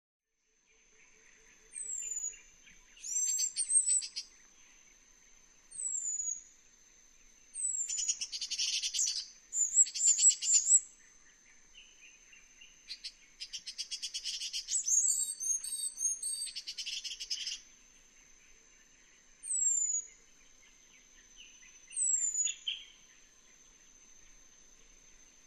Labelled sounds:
Yellow-eyed Black Flycatcher (Melaenornis ardesiacus)